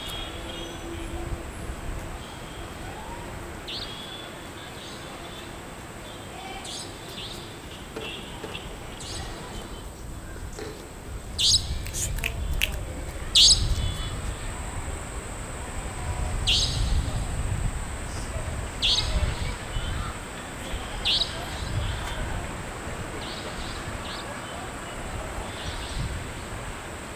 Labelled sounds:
Savanna Nightjar (Caprimulgus affinis)